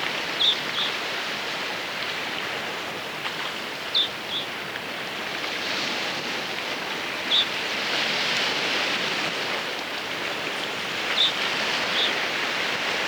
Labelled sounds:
Common Reed Bunting (Emberiza schoeniclus)
- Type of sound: call